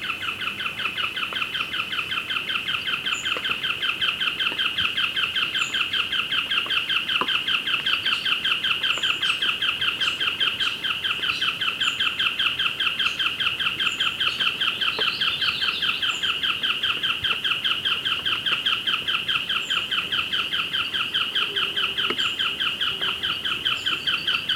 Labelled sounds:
El Oro Tapaculo (Scytalopus robbinsi)
- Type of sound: song